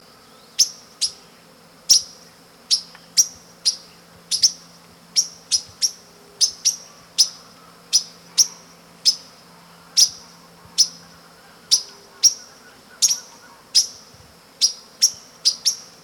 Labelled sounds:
Silver-beaked Tanager (Ramphocelus carbo)
- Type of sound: ID certainty 100%. (Archiv. tape 377 side A track 42 seq. A)